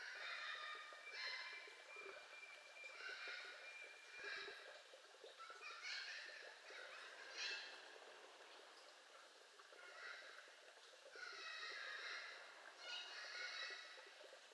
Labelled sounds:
Eared Quetzal (Euptilotis neoxenus)
- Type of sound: song